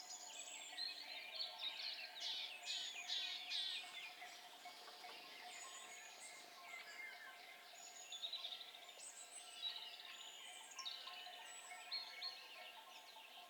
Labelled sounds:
Willow Tit (Poecile montanus)
- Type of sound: call
- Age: adult
- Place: Arrondissement de Saint-Claude (near Longchaumois), Jura, Bourgogne-Franche-Comté, France
- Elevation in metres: 900
- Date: 2022-06-01 06:30